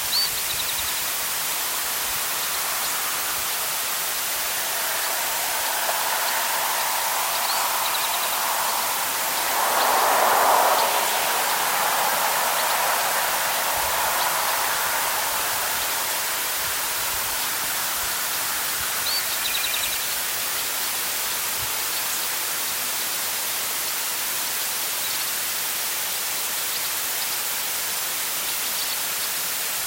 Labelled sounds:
Eastern Towhee (Pipilo erythrophthalmus)
- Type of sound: song